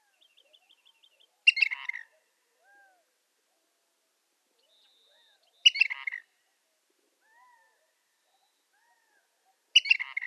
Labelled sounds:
Ash-throated Flycatcher (Myiarchus cinerascens)